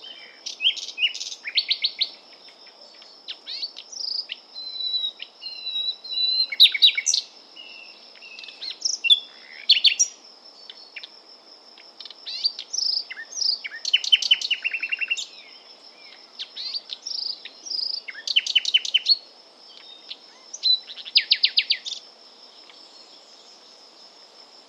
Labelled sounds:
Common Nightingale (Luscinia megarhynchos)
- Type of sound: song